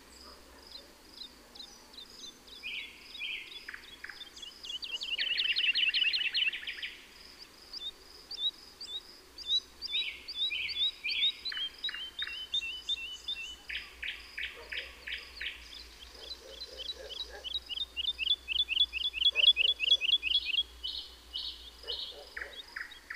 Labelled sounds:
Woodlark (Lullula arborea)
- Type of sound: song